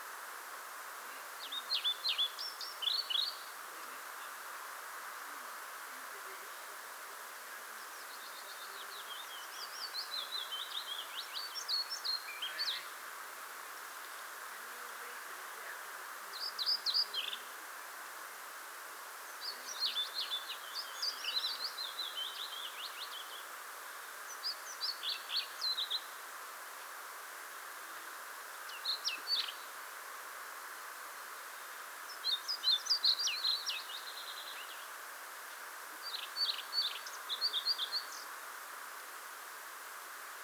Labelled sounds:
Bluethroat (Luscinia svecica)
- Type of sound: song